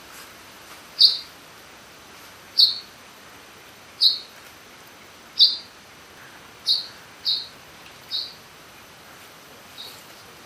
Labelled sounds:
Red Tanager (Piranga flava)